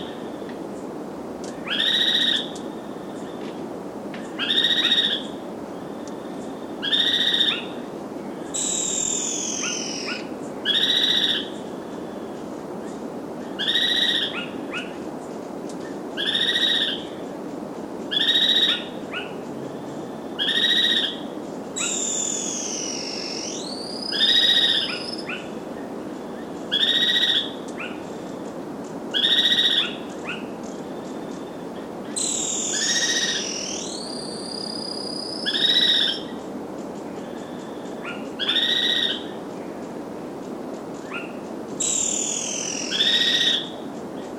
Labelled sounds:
Rufous-headed Pygmy Tyrant (Pseudotriccus ruficeps)
- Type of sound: call